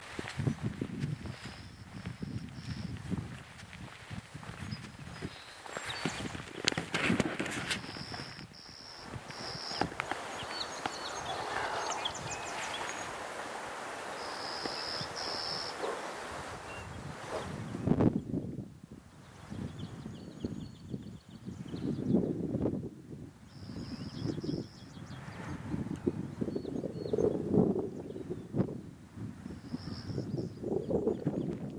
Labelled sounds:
Clay-colored Sparrow (Spizella pallida)
- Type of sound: song
- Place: Cavan-Monaghan (near Millbrook), Peterborough County, Ontario, Canada
- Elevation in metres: 280
- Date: 2016-05-13 11:30
- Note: Singing from overgrown field. Known location